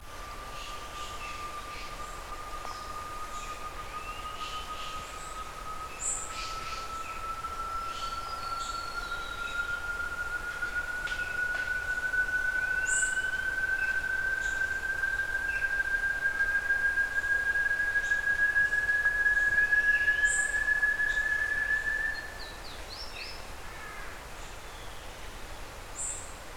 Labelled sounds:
Cryptic Antthrush (Chamaeza meruloides)